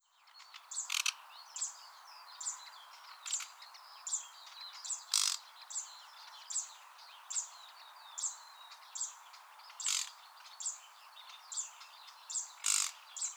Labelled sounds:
Sedge Warbler (Acrocephalus schoenobaenus)
- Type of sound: call
- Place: León (near Cembranos), León, Castilla y León, Spain
- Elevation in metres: 800
- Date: 2024-03-31 10:15